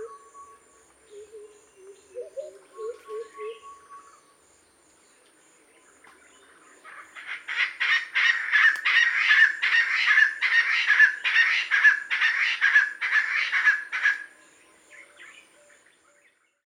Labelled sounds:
Ahanta Spurfowl (Pternistis ahantensis)
- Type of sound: song